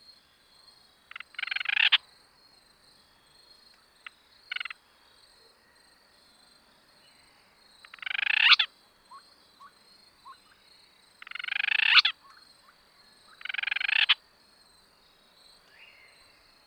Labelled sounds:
White-throated Flycatcher (Empidonax albigularis)
- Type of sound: song